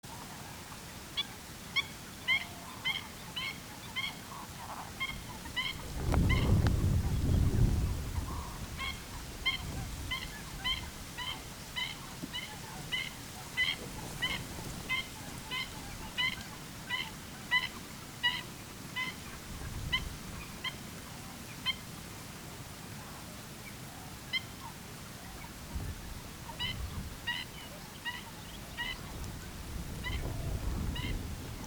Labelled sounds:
Black-winged Stilt (Himantopus himantopus)
- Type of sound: call
- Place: Priyutnoye, Priyutnenskiy rayon, Respublika Kalmykiya, Russian Federation
- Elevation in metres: 20
- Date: 2017-04-14 04:00